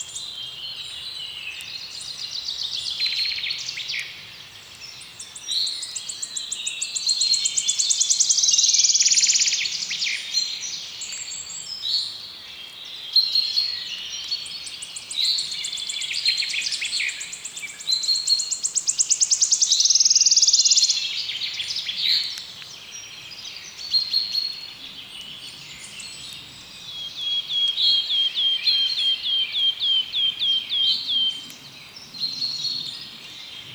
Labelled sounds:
Wood Warbler (Phylloscopus sibilatrix)
- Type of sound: song